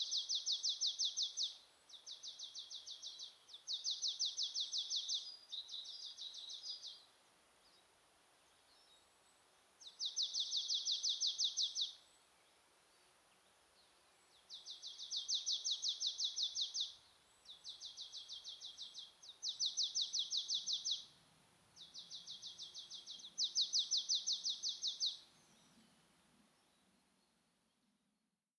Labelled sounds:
Marsh Tit (Poecile palustris)
- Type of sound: song